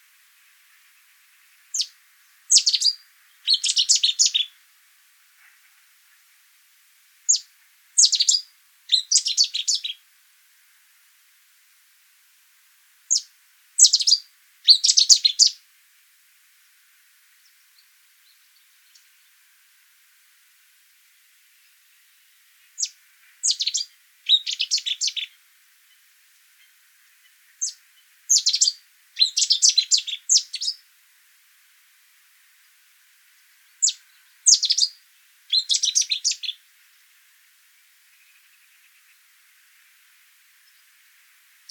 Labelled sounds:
Cetti's Warbler (Cettia cetti)
- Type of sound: song